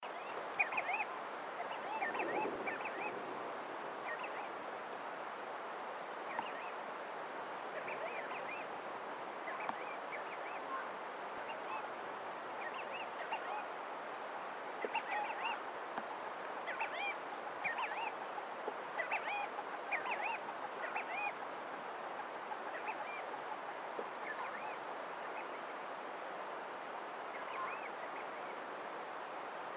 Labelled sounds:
Namaqua Sandgrouse (Pterocles namaqua)
- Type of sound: call
- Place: Aberdeen Plain, Western District, Eastern Cape, South Africa
- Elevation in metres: 460
- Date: 2017-09-24 11:00
- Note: Two birds seen in the distance and heard calling in the southern Karoo in early spring